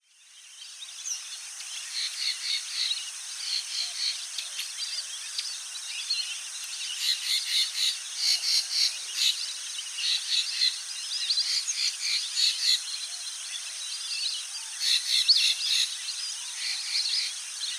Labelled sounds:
Racket-tailed Treepie (Crypsirina temia)
- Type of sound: call
- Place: Chan Chawa, Mae Chan District, Chiang Rai, Thailand
- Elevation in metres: 360
- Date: 2021-12-26 17:30